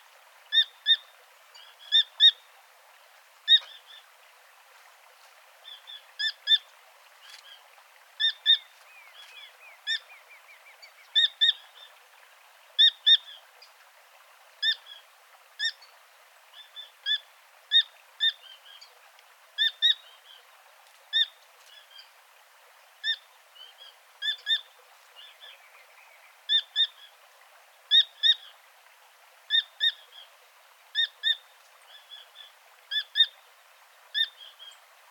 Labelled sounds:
Mouse-colored Tapaculo (Scytalopus speluncae)
- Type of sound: call